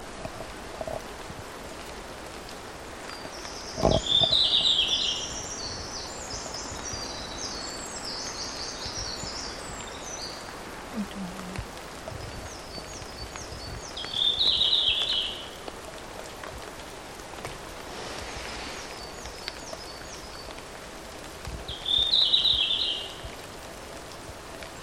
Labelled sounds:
Red-flanked Bluetail (Tarsiger cyanurus)
- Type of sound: song
- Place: Forest on west side of Lake Onneto, Nemuro, Hokkaido, Japan
- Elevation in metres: 40
- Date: 2012-05-24
- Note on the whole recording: Recorded in light rain from a forest just west of Lake Onneto, which is west of Nemuro, Hokkaido, Japan. We never saw the bird but we knew its identity from our professional guide, Niiya Koji. The wren is an old world winter wren, not the one in eastern North America